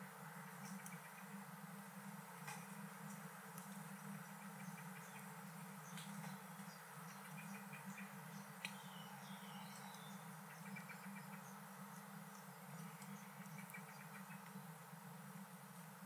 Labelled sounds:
Common Blackbird (Turdus merula)
- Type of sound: call
- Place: Bobingen / Schwettinger -in Bayern, Germany
- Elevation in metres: 516
- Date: 2021-07-27